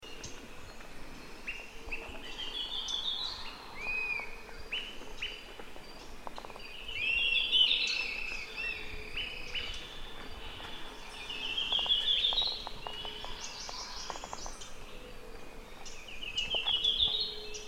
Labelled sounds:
Golden Vireo (Vireo hypochryseus)
- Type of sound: song
- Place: Guamuchil, Nayarit, Mexico
- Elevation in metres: 358
- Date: 2014-03-20 07:50
- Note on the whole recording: Capomo trees and subdeciduos middle forest. Steep hills recording made with marantz PMD661 and Sennheizer unidrectional ME67 microphone recording made during the WHP survey